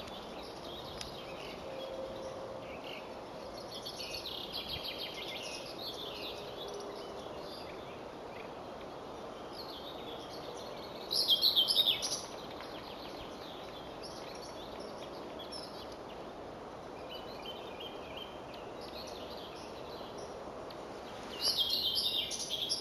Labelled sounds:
Common Whitethroat (Curruca communis)
- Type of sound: song